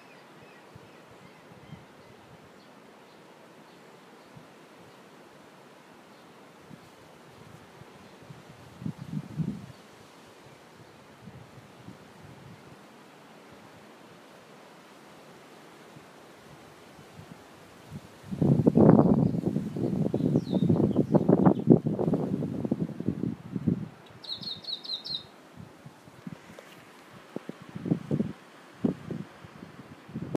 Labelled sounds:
Sulphur-bellied Warbler (Phylloscopus griseolus)
- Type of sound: song
- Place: Christiansø, Ertholmene, Capital Region of Denmark, Denmark
- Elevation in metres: 10
- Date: 2016-05-30 12:00
- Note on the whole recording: Quite good and clear recording of the birds song